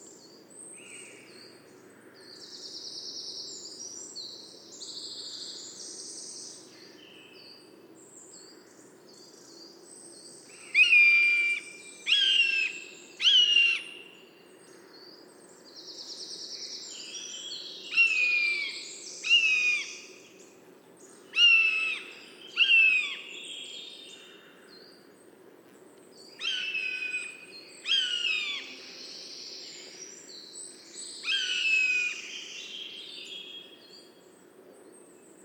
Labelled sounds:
Common Buzzard (Buteo buteo)
- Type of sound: begging call